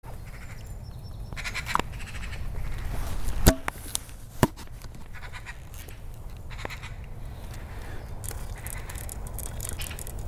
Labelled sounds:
Eurasian Magpie (Pica pica)
- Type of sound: call
- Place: Noyabrsk, Gorod Noyabr'sk, Yamalo-Nenetskiy, Russian Federation
- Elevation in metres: 90
- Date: 2018-06-01 18:30